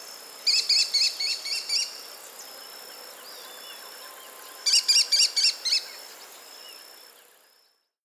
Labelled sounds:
American Kestrel (Falco sparverius)
- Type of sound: call
- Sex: female
- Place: Mana Dulce, Cundinamarca, Colombia
- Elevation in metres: 380
- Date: 2020-06-22 08:00
- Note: same ind. as XC570886